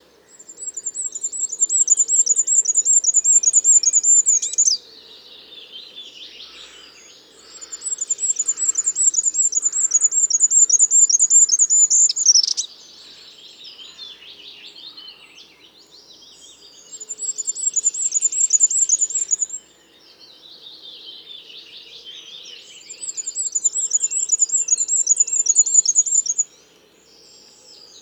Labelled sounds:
Goldcrest (Regulus regulus)
- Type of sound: song
- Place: near Capheaton, Northumberland, England, United Kingdom
- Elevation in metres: 190
- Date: 1996-06-08 05:00